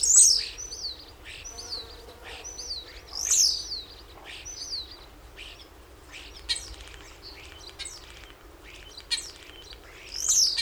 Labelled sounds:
Common Starling (Sturnus vulgaris)
- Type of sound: song